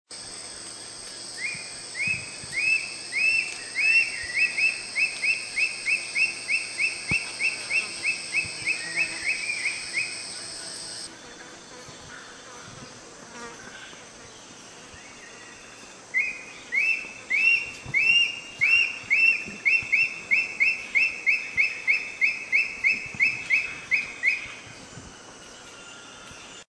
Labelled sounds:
Black Hawk-Eagle (Spizaetus tyrannus)
- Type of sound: song
- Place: Serra dos Carajás, PA, Brazil
- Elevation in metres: 150
- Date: 2008-08-10 17:00